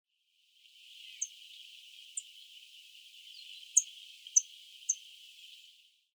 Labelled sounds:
Buff-barred Warbler (Phylloscopus pulcher)
- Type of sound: call
- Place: Dali-Cangshan UNESCO Global Geopark, Yunnan, China
- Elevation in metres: 2000
- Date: 2021-07-18 16:00